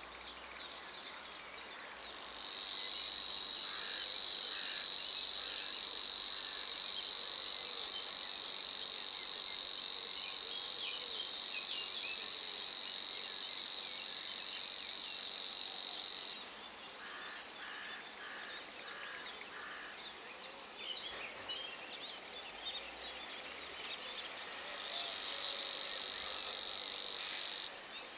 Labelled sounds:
Savi's Warbler (Locustella luscinioides)